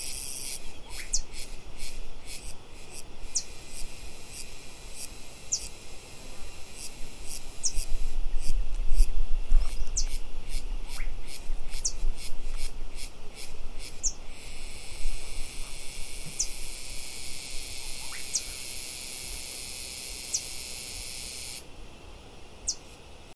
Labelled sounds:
Green Honeycreeper (Chlorophanes spiza)
- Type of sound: song